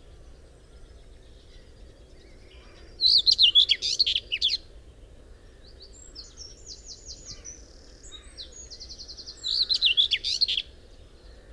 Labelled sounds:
Common Whitethroat (Curruca communis)
- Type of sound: song